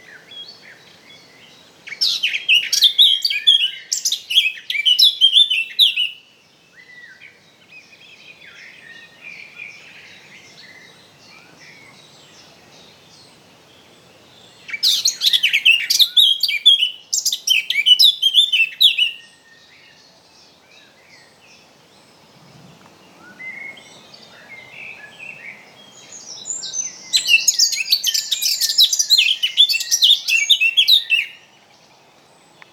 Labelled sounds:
Eurasian Blackcap (Sylvia atricapilla)
- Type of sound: song